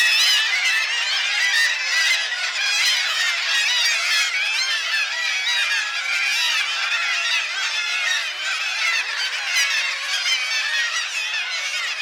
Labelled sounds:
Black-legged Kittiwake (Rissa tridactyla)
- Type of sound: call